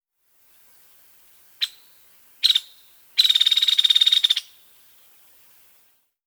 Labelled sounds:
Nuttall's Woodpecker (Dryobates nuttallii)
- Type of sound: call
- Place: Corral Canyon Trail, Campo, San Diego County, California, United States
- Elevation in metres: 950
- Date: 2023-06-30 05:35